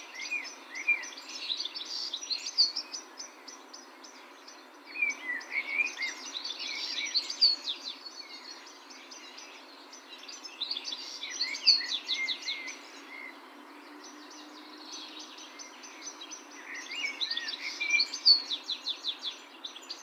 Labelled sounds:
European Goldfinch (Carduelis carduelis)